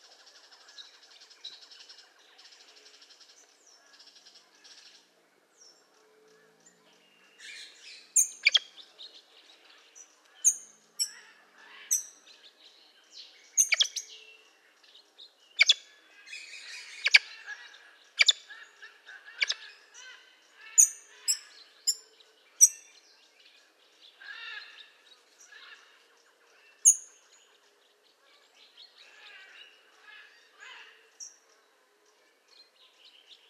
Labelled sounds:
Cinnamon-bellied Saltator (Saltator grandis)